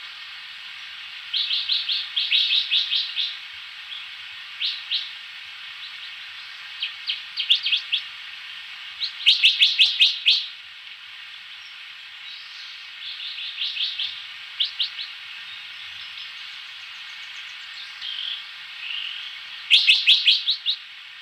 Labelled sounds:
Black-capped Bulbul (Rubigula melanicterus)